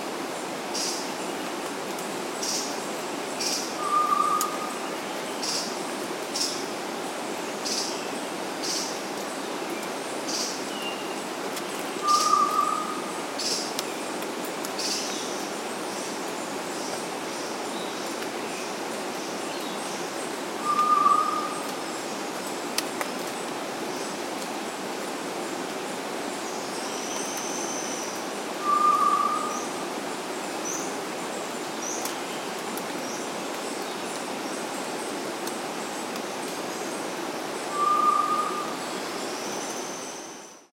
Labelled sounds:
Sharp-tailed Streamcreeper (Lochmias nematura)